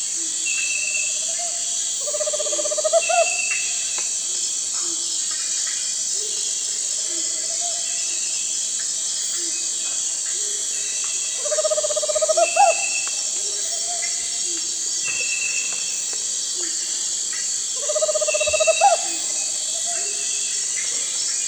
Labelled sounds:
Tropical Screech Owl (Megascops choliba)
- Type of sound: song